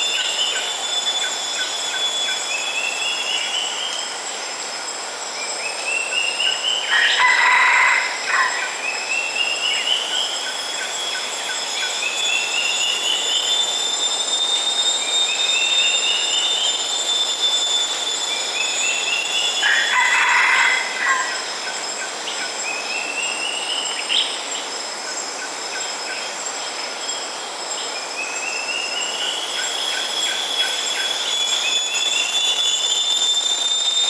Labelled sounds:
Square-tailed Drongo-Cuckoo (Surniculus lugubris)
- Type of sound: song